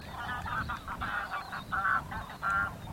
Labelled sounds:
Greylag Goose (Anser anser)
- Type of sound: call
- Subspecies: rubrirostris
- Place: Bayankhongor, Mongolia
- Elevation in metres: 1200
- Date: 2017-05-26 09:00